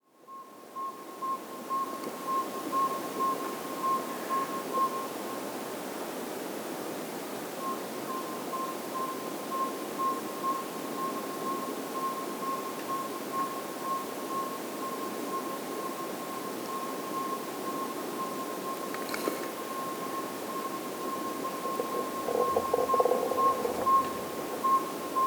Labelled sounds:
Northern Saw-whet Owl (Aegolius acadicus)
- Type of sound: song
- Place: Bear River 3, Souris, Prince Edward Island, Canada
- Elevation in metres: 40
- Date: 2022-03-19 03:56